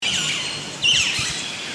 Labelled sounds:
Alexandrine Parakeet (Psittacula eupatria)
- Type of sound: call
- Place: Ta Prom temple, Angkor Wat, Siem Reap, Siem Reap Province, Cambodia
- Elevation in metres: 40
- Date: 2016-03-29 07:36
- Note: Short sample from recording involving several species sometimes intermixed. Forest amid temple ruins, recorded with iPhone SE